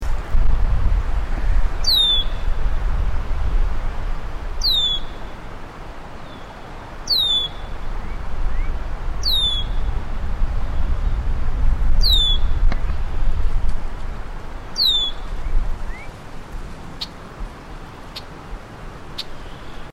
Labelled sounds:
Red-winged Blackbird (Agelaius phoeniceus)
- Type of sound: whistle and chip-notes
- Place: Fenton-Ruby Park, Willington, Tolland County, Connecticut, United States
- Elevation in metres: 160
- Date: 2014-04-13 17:00